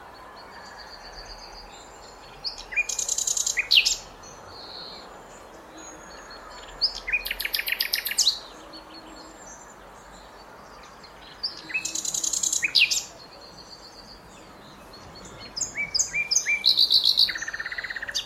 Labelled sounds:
Common Nightingale (Luscinia megarhynchos)
- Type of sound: song